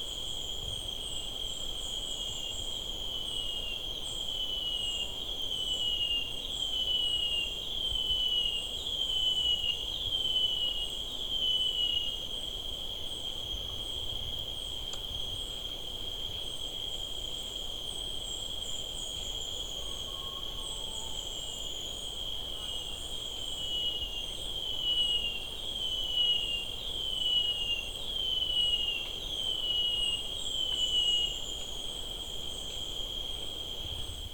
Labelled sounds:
Brown-headed Greenlet (Hylophilus brunneiceps)
- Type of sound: song